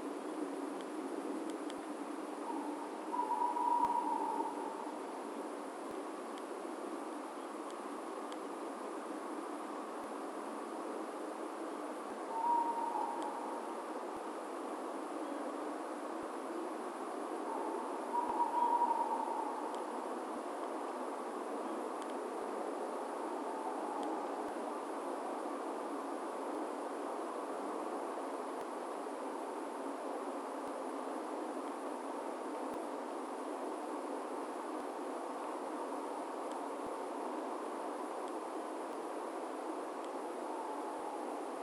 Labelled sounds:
Tawny Owl (Strix aluco)